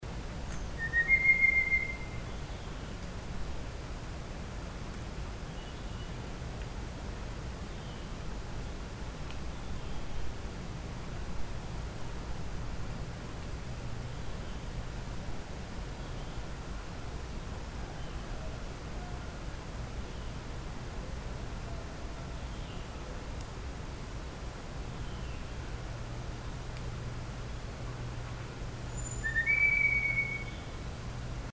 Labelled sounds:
Brown-chested Jungle Flycatcher (Cyornis brunneatus)
- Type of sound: song
- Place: 浙江, China
- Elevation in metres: 100
- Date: 2023-05-24 04:20